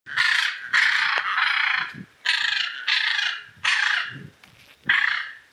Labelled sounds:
Hyacinth Macaw (Anodorhynchus hyacinthinus)
- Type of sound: song
- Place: Pousada Piuval, Transpantaneira km 12, Poconé, MT, Brazil
- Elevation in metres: 120
- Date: 2017-10-15 08:52